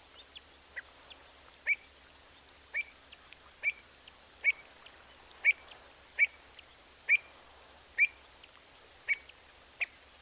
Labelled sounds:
Pied Avocet (Recurvirostra avosetta)
- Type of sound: call